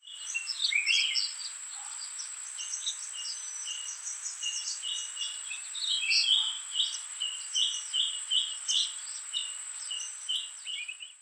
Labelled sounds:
Nepal House Martin (Delichon nipalense)
- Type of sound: call
- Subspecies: cuttingi
- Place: Road 8 (km 29), Na Hin, Khammouane, Laos
- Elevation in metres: 220
- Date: 2023-06-05 10:45
- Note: Several shrill raspy calls, reminiscent of some swifts; not very audible because of the nearby bulbuls (Black-crested or Stripe-throated?). Near presumed breeding site on edge of limestone karst